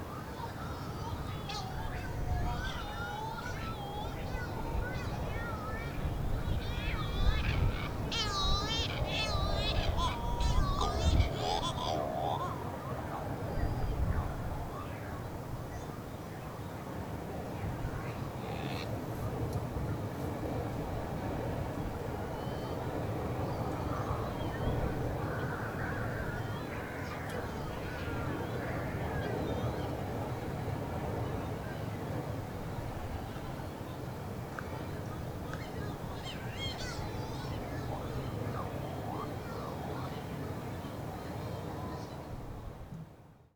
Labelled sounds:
Scopoli's Shearwater (Calonectris diomedea)